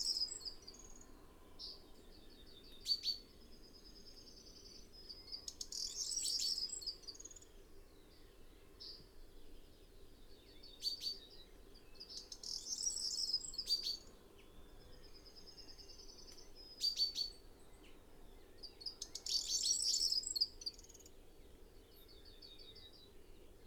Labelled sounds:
Corn Bunting (Emberiza calandra)
- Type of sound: song